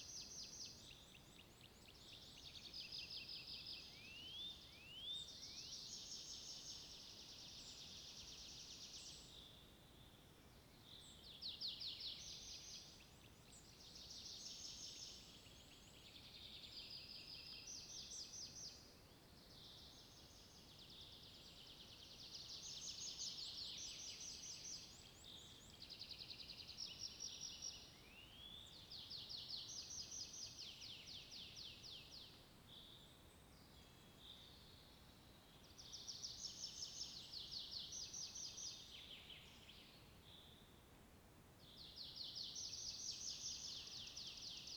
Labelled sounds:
Tree Pipit (Anthus trivialis)
- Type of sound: song